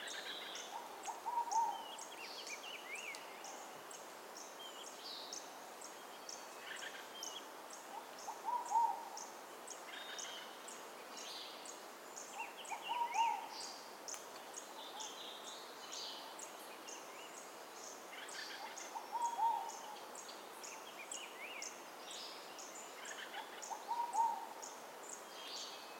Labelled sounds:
Ruddy Pigeon (Patagioenas subvinacea)
- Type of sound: song
- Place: Páramo (near San Gerardo de Dota), Pérez Zeledón, San José, Costa Rica
- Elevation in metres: 2300
- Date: 2024-01-14 07:30